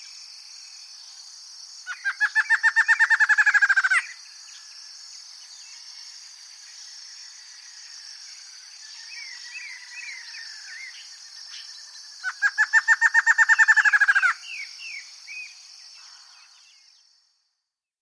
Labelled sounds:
Chestnut-backed Antshrike (Thamnophilus palliatus)
- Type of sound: song
- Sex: male
- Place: Reserva Ecológica de Guapi Açu (REGUA), RJ, Brazil
- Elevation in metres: 30
- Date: 2015-09-12 09:00